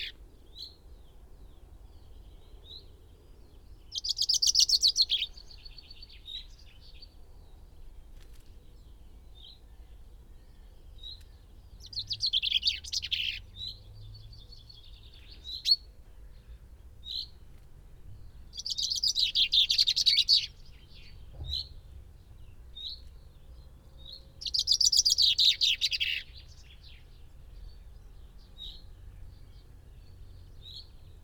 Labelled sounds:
Common Chaffinch (Fringilla coelebs)